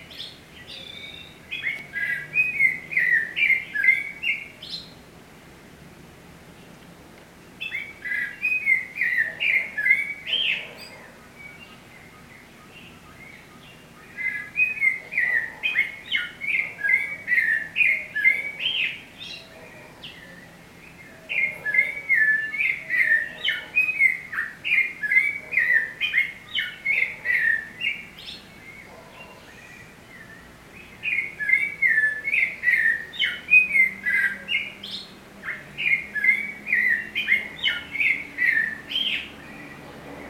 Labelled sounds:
Clay-colored Thrush (Turdus grayi)
- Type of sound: song